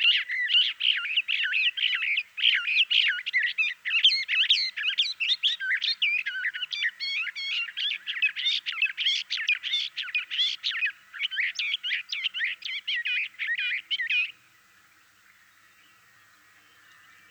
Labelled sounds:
Bendire's Thrasher (Toxostoma bendirei)
- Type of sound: song